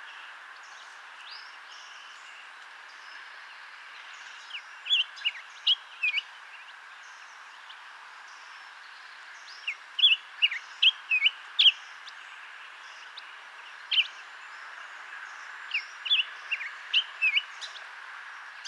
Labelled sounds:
Black-headed Grosbeak (Pheucticus melanocephalus)